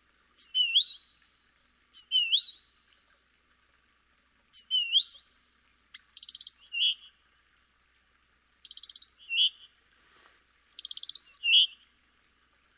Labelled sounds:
Blyth's Reed Warbler (Acrocephalus dumetorum)
- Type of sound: song